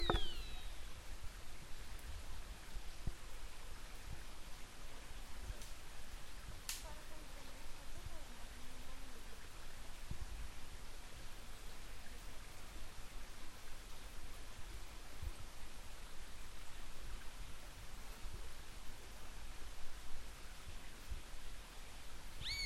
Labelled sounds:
Roadside Hawk (Rupornis magnirostris)
- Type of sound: call
- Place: San Andrés de Cuerquía, Antioquia, Colombia
- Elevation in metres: 2600
- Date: 2016-04-20 15:30
- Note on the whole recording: One male perched at canopy of a tree at forest edge in an andean forest fragment. Adult plumage in good condition. Recording distance was aprox 30 meters